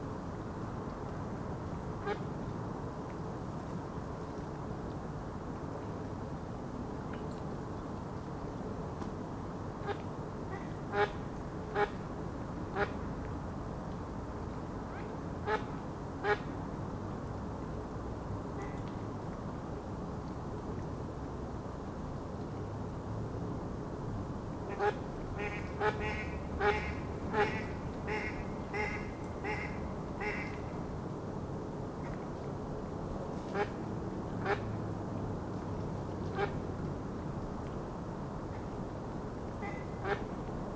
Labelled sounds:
Mallard (Anas platyrhynchos)
- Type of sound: call